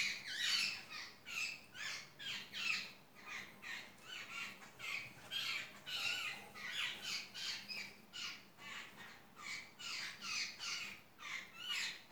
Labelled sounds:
Jungle Babbler (Argya striata)
- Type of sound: begging call